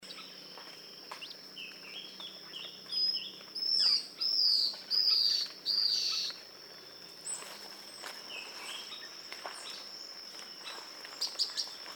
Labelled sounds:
Scaled Antbird (Drymophila squamata)
- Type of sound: song
- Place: Ubatuba, SP. Folha Seca, Brazil
- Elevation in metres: 10
- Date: 2007-04-01 06:38